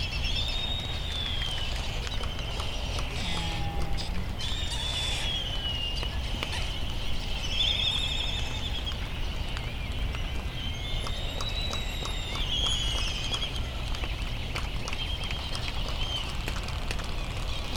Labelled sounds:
Laysan Albatross (Phoebastria immutabilis)